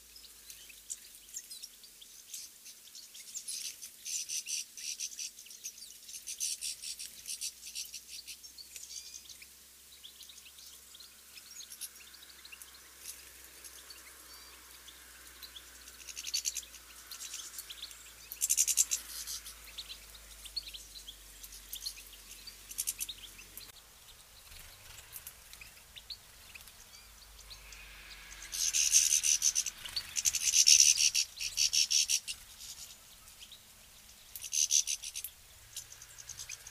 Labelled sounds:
European Goldfinch (Carduelis carduelis)